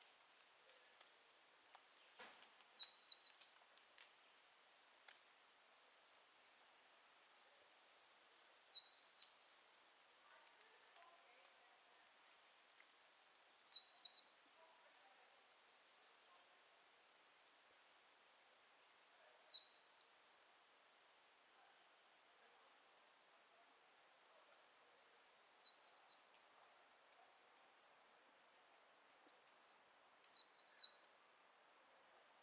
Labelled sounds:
Scarlet Robin (Petroica boodang)
- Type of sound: song
- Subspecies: campbelli
- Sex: male
- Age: adult
- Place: Donnelly River, Shire of Nannup, Western Australia, Australia
- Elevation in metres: 240
- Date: 2020-07-17 03:00